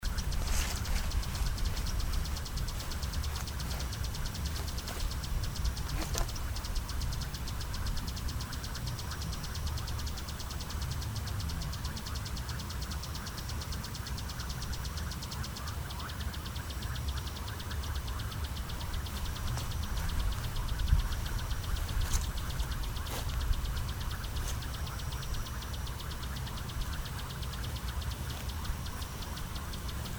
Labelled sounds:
Sapphire-throated Hummingbird (Chrysuronia coeruleogularis)
- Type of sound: song
- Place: Coloso, Sucre, Montes de Maria, Colombia
- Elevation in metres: 300
- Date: 2011-08-08 08:00